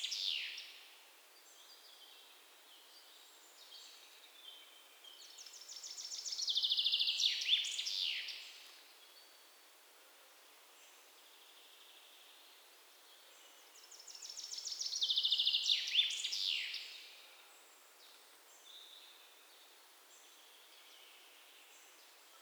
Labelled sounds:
Common Chaffinch (Fringilla coelebs)
- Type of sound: song